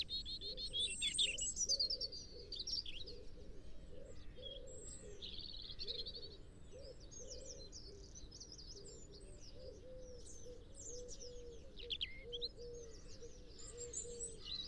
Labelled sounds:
European Robin (Erithacus rubecula)
- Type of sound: song
- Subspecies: melophilus
- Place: Ryedale District (near Helperthorpe), North Yorkshire, England, United Kingdom
- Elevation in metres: 80
- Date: 2018-03-20 05:41